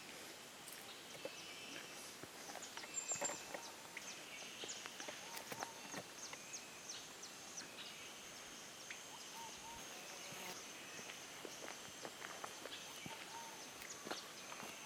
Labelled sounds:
Chapman's Swift (Chaetura chapmani)
- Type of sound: call, flight call
- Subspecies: chapmani
- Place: Cidelândia, Reserva da Suzano, Maranhão: BR, Brazil
- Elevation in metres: 320
- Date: 2022-12-03 11:05